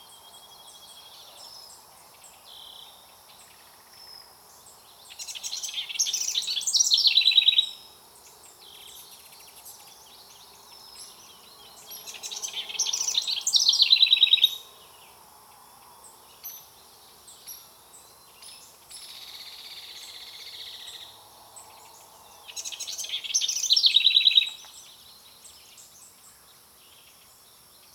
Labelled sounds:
House Wren (Troglodytes aedon)
- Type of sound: song